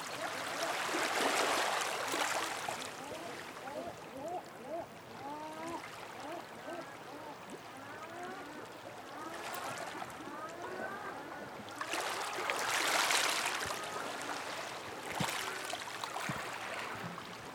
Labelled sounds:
Yellow-footed Gull (Larus livens)
- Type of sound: call